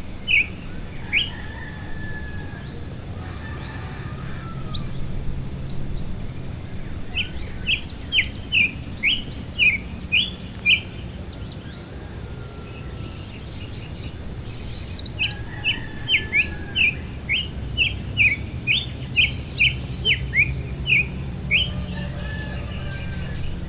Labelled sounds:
Slate-throated Whitestart (Myioborus miniatus)
- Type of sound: song